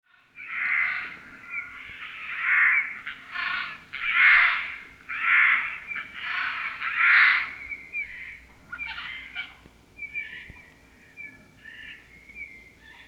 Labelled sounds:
Eurasian Jay (Garrulus glandarius)
- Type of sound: song
- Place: Karankamäki, Mäntyharju, Finland
- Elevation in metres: 130
- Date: 1988-03-27